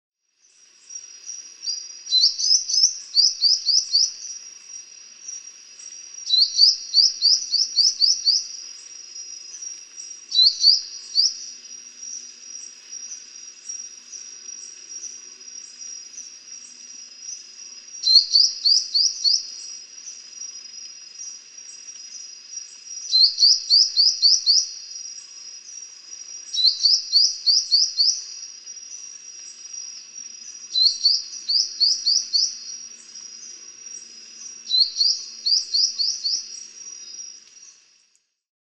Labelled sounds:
Olive-backed Sunbird (Cinnyris jugularis)
- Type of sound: song
- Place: Rainforest Discovery Center, Sepilok, Sabah, Borneo, Malaysia
- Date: 2017-02-11 06:15